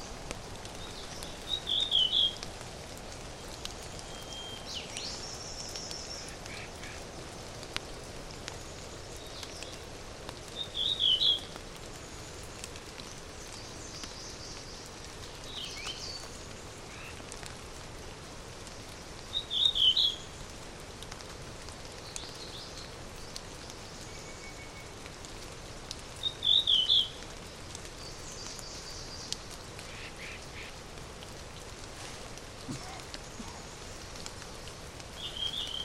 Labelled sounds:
Firethroat (Calliope pectardens)
- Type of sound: song